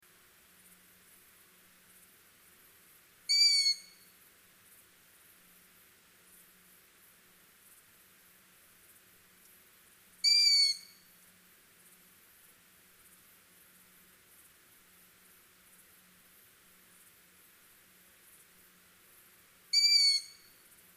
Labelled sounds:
Long-eared Owl (Asio otus)
- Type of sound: call of fledglings
- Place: Meadows near Konstancin Jeziorna (łąki w pobliżu Konstancina Jeziornej), Poland
- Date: 2009-08-01 23:40